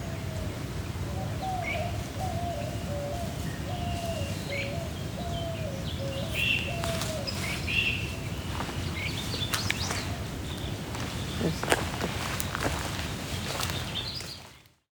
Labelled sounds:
Great Crested Flycatcher (Myiarchus crinitus)
- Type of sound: call